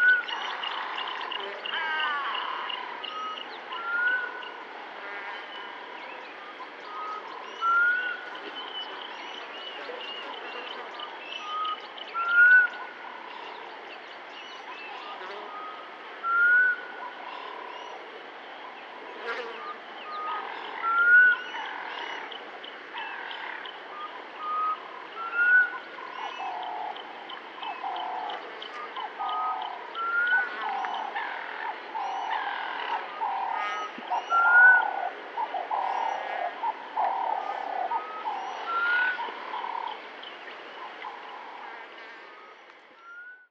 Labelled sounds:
Black Cuckoo (Cuculus clamosus)
- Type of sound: song